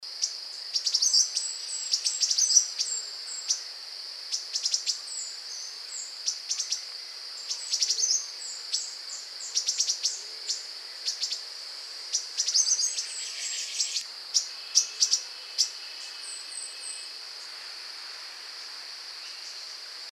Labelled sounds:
Magnificent Sunbird (Aethopyga magnifica)
- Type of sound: call
- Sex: male
- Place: Nug-As Forest, Alcoy, Cebu, Central Visayas, Philippines
- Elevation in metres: 750
- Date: 2020-03-02 10:47